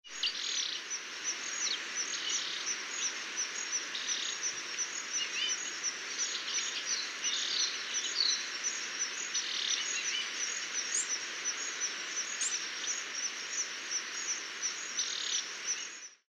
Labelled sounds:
Jameson's Firefinch (Lagonosticta rhodopareia)